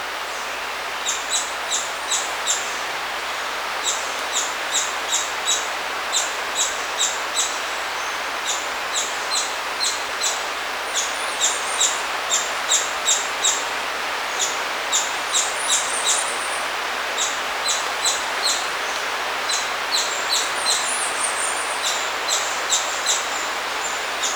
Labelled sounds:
Streak-capped Treehunter (Thripadectes virgaticeps)
- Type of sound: call
- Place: Cañón del río Barbas, Filandia, Quindío, Colombia
- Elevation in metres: 1800
- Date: 2007-12-28 06:15
- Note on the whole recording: ID: 75% Certainly Habitat: Secondary humid forest near to stream Weather: Some rains last night Code: OHM018A_0815 Thripadectes virgaticeps Equipment: Marantz PMD 222 with Sennheiser ME 66, TDK 60 SA-II